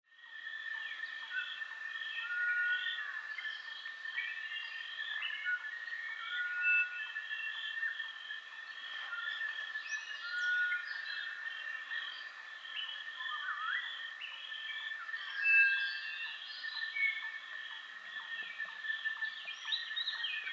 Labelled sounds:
Brown Illadopsis (Illadopsis fulvescens)
- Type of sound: song
- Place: Kanyanchu, Kibale Forest, Uganda
- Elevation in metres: 1400
- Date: 2015-03-05 06:12